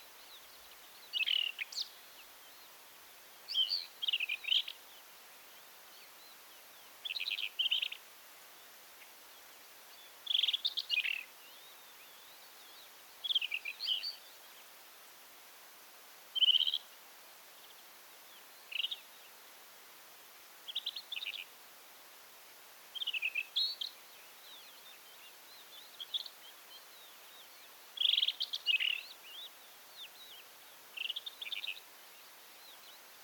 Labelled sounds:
Rufous-tailed Scrub Robin (Cercotrichas galactotes)
- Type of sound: song